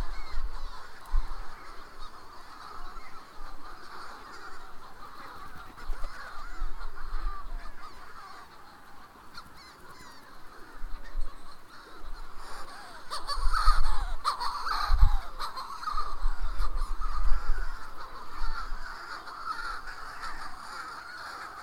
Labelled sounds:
Manx Shearwater (Puffinus puffinus)